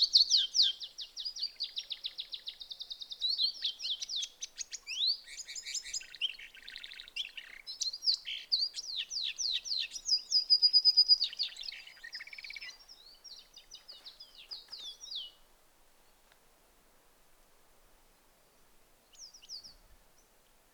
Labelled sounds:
Atlantic Canary (Serinus canaria)